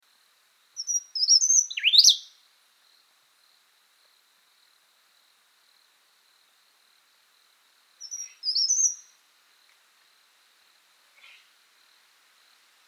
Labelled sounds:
Isthmian Wren (Cantorchilus elutus)
- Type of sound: song
- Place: Cerro Colorado, Panama
- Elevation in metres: 800
- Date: 2016-12-26